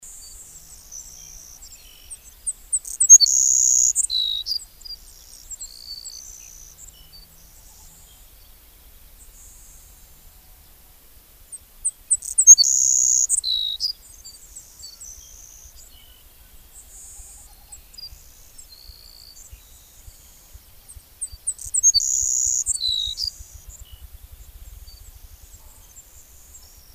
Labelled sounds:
Savannah Sparrow (Passerculus sandwichensis)
- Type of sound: song
- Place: Invermay No. 305 (near Invermay), Division No. 9, Saskatchewan, Canada
- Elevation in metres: 550
- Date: 2013-06-03 04:00